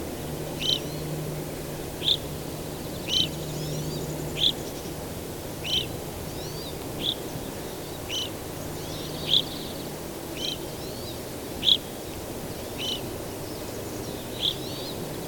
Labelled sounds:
Evening Grosbeak (Hesperiphona vespertina)
- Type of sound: call, flight call
- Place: Enterprise Road, stop 4, near Lac la Hache, Cariboo, British Columbia, Canada
- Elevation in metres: 900
- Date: 2019-04-01 09:57
- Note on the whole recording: Series of two trills at two different pitches followed by type 1 flight calls near the end. Recored in an area dominated by Douglas firs that were loaded with cones. This area has been partially logged. Equipment: Sony PCM-M10, Sennheiser ME62, and a Telinga 22 inch parabola hand-held. Edits: trimmed but not trimmed because the levels saturated